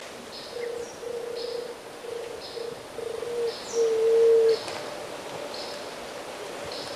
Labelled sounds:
White-tipped Dove (Leptotila verreauxi)
- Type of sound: courtship song
- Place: Barranca el Choncho, Jalisco 200 -, Mexico
- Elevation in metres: 350
- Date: 2002-03-28 17:00